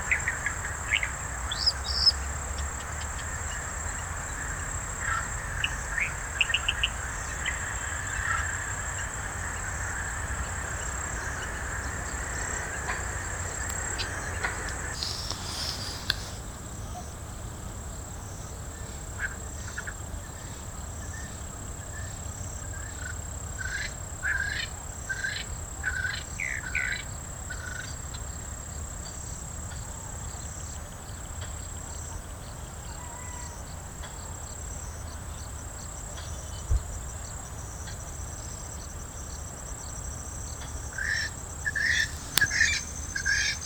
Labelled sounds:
Double-spurred Spurfowl (Pternistis bicalcaratus)